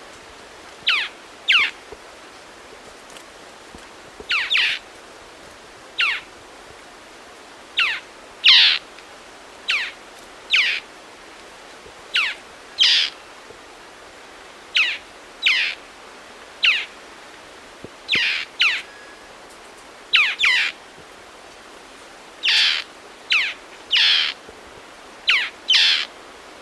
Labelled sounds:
Cherrie's Antwren (Myrmotherula cherriei)
- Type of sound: call